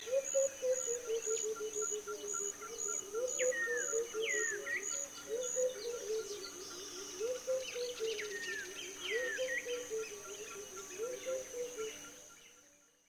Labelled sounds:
Senegal Coucal (Centropus senegalensis)
- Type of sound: song
- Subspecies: senegalensis
- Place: Mbato-Bouaké, Abidjan, District des Lagunes, Ivory Coast
- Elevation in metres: 10
- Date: 2022-01-22 09:00